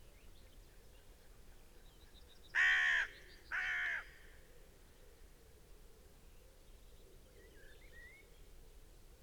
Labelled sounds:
Carrion Crow (Corvus corone)
- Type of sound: flight call
- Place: Ryedale District (near West Lutton), North Yorkshire, England, United Kingdom
- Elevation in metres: 90
- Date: 2014-07-07 06:50
- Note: Crow flight call ... not filtered ... parabolic